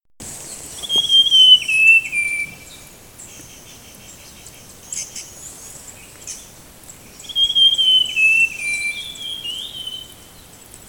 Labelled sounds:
Black-headed Sibia (Heterophasia desgodinsi)
- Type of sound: song
- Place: Baoshan Shi, Yunnan Sheng, China
- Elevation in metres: 1800
- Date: 2020-01-10 12:00